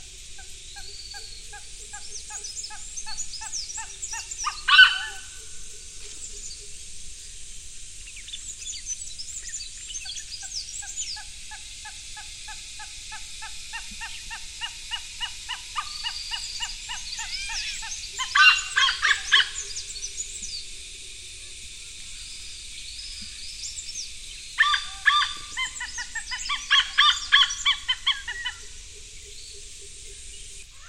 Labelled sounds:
Malabar Pied Hornbill (Anthracoceros coronatus)
- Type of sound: call
- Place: Mhadei Wildlife Sanctuary, North Goa, Goa, India
- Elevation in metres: 110
- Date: 2009-04-14 06:40
- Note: Communication during nesting